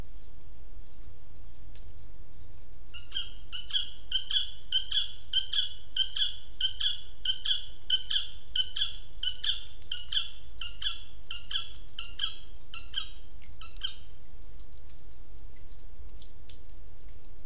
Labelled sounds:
Magellanic Tapaculo (Scytalopus magellanicus)
- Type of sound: song
- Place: Pichauca, Valdivia, Chile
- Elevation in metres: 0
- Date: 2023-06-20 18:00